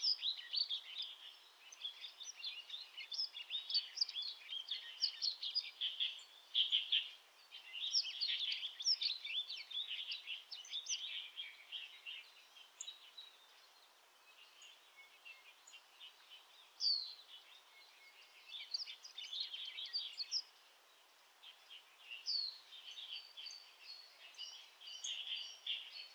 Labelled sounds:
Rustic Bunting (Emberiza rustica)
- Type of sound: song